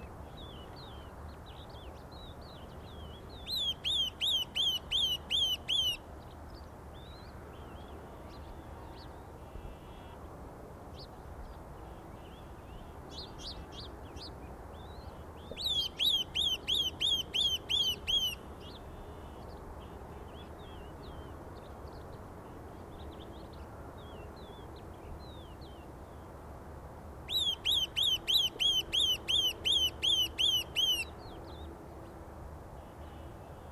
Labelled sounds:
Arabian Babbler (Argya squamiceps)
- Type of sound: call